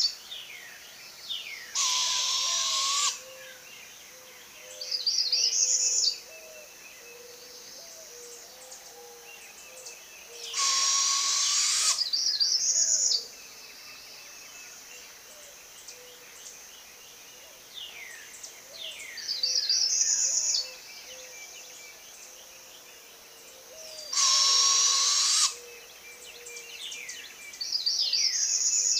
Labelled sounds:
Barred Owl (Strix varia)
- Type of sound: begging call